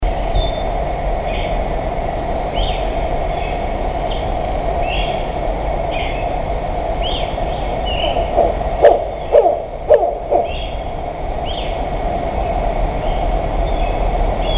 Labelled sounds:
Rufous-legged Owl (Strix rufipes)
- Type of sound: call
- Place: PN Lago Puelo, Chubut, Argentina
- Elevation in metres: 205
- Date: 2009-12-07 21:30